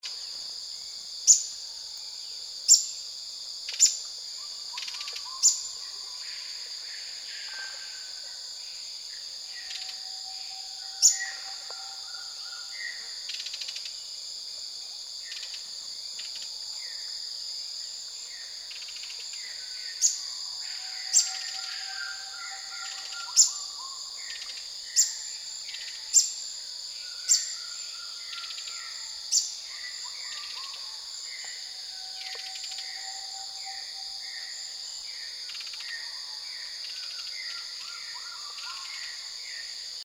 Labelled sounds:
White-breasted Wood Wren (Henicorhina leucosticta)
- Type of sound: alarm call, call
- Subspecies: leucosticta
- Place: Saül, French Guiana
- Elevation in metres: 220
- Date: 2015-02-20 8:20